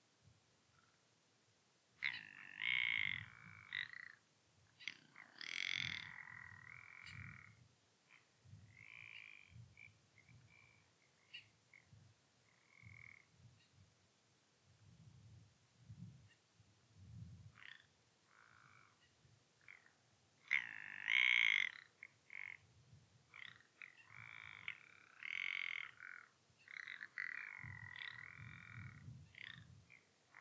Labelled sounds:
Rock Ptarmigan (Lagopus muta)